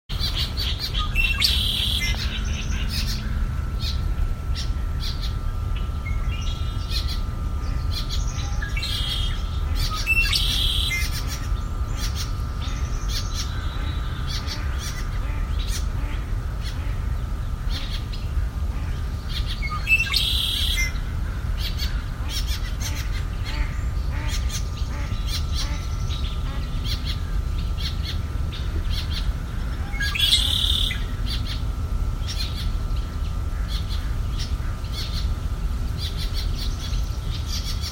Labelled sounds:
Red-winged Blackbird (Agelaius phoeniceus)
- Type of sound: begging call
- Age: juvenile
- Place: Seattle, King County, Washington, United States
- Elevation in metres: 10
- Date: 2020-05-30 06:56
- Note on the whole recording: Recorded with Voice Record Pro on iPhone7, normalized to -3dB and converted to mp3. Beginning and end trimmed to remove noises by the recordist but otherwise no modifications. These juveniles and adults were in the cattails and reeds in and around one of the shallow ponds in the park